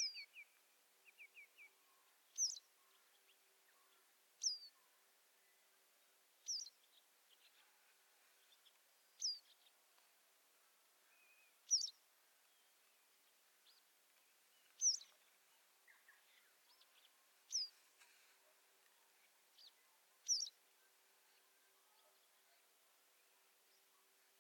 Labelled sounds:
Western Yellow Wagtail (Motacilla flava)
- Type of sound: alarm call